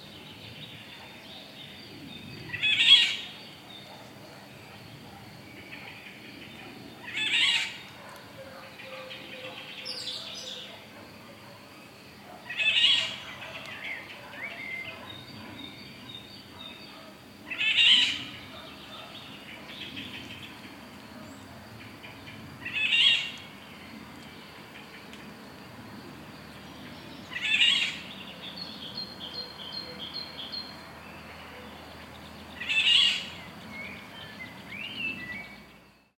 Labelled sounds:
Eurasian Golden Oriole (Oriolus oriolus)